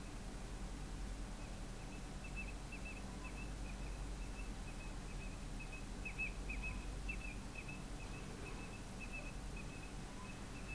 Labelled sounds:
Eurasian Stone-curlew (Burhinus oedicnemus)
- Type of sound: alarm call, nocturnal flight call
- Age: adult
- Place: Episkopi, Paphos, Cyprus
- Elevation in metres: 160
- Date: 2024-03-18 02:24